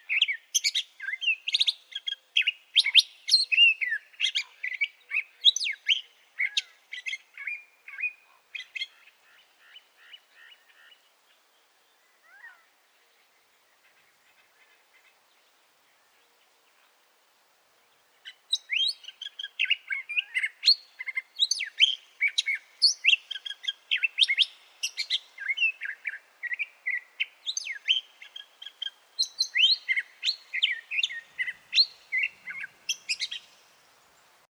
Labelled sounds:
Curve-billed Thrasher (Toxostoma curvirostre)
- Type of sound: song